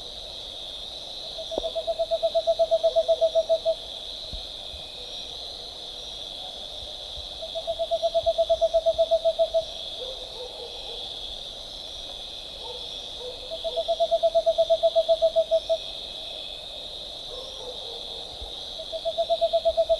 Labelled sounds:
Whiskered Screech Owl (Megascops trichopsis)
- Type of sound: call